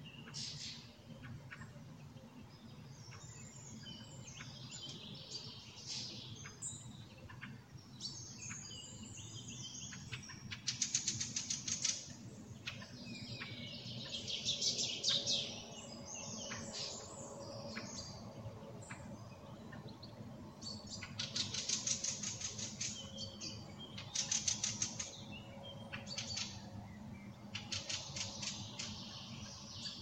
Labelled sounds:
Common Chaffinch (Fringilla coelebs)
- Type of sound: song